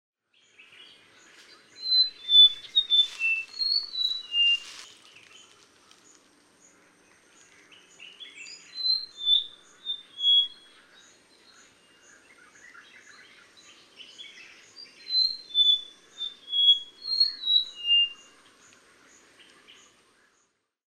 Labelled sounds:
Brown-throated Wattle-eye (Platysteira cyanea)
- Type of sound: song
- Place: Abuko Nature Reserve, Gambia
- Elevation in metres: 10
- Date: 2018-06-19 10:45